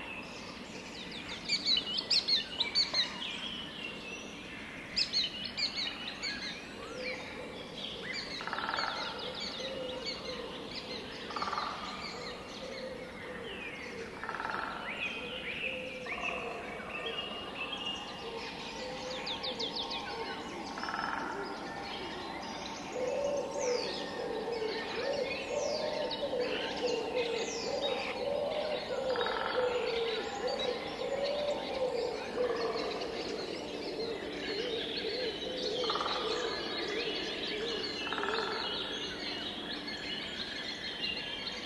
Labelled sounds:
Common Wood Pigeon (Columba palumbus)